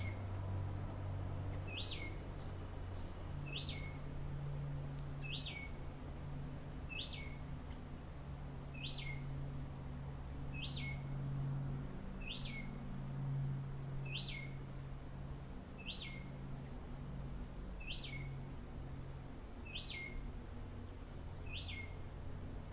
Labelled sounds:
Grey-breasted Wood Wren (Henicorhina leucophrys)
- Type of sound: song